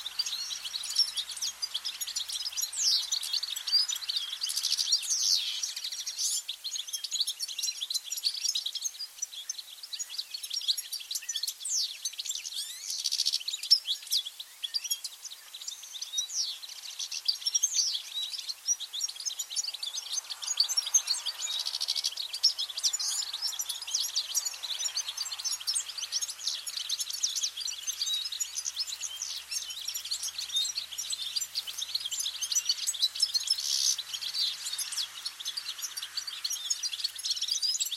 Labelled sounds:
European Goldfinch (Carduelis carduelis)